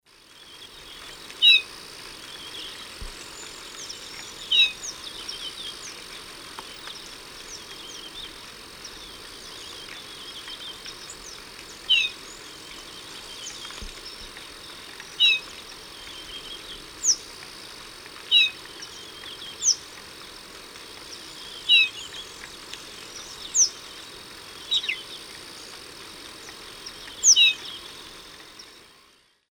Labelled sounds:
Golden-rumped Euphonia (Chlorophonia cyanocephala)
- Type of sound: call
- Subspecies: pelzelni
- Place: Napo: 'Cabañas San Isidro', 1-2 km SW Cosanga, Ecuador
- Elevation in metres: 2000